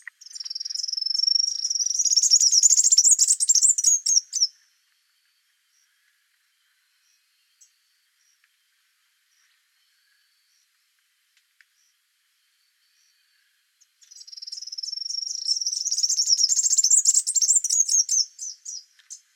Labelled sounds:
Three-striped Warbler (Basileuterus tristriatus)
- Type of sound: song
- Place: Affluentes, Peru
- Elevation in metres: 1500
- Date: 2015-06-21 08:30